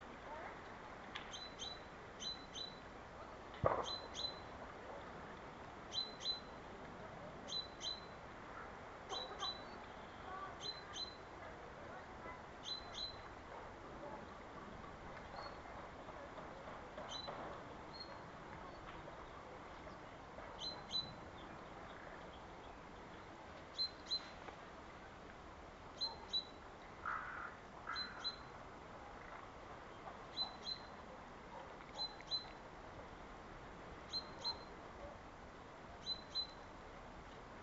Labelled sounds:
Great Tit (Parus major)
- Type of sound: call
- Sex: male
- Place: Cheboksary, gorod Cheboksary, Chuvashia, Russian Federation
- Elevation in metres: 90
- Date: 2013-05-03 16:00